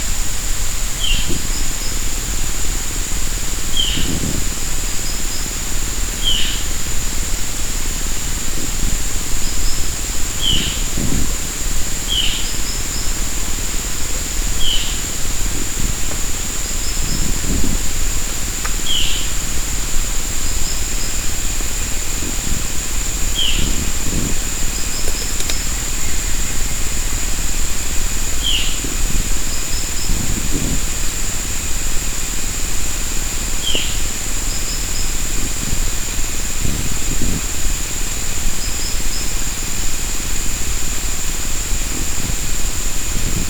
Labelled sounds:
Black-faced Antbird (Myrmoborus myotherinus)
- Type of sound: call
- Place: Los Indios, Pando, BO, Bolivia
- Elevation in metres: 150
- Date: 2005-10-17 08:47
- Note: track T231. Habitat: Tall riverine forest. Weather: Overcast. Perch height: 2m. Distance to observer: 20m. Id-ed by: Voice+sight. Sex of main vocalizer: M. Number vocalizing: 1